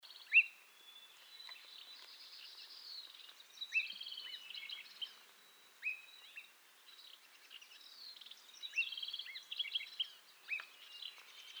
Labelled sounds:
Greater Pewee (Contopus pertinax)
- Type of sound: call
- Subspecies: pertinax
- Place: Arcadia Campground, Pinalenos, Graham County, Arizona, United States
- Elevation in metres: 2000
- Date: 2015-06-02 18:54
- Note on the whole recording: calling from medium height in tall conifers on open, partly burned, steep slope